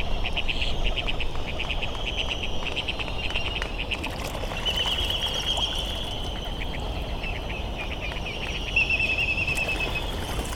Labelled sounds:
Laysan Duck (Anas laysanensis)
- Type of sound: call